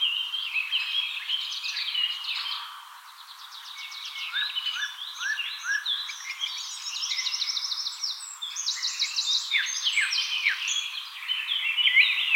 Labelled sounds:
Song Thrush (Turdus philomelos)
- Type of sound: song